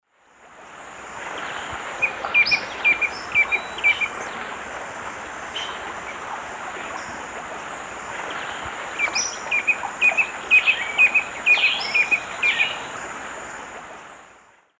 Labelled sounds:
Stripe-chested Antwren (Myrmotherula longicauda)
- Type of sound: song
- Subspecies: pseudoaustralis
- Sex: male
- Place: Morona-Santiago: San Luis de Ininkis, Ecuador
- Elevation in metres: 870
- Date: 2002-08-13 11:50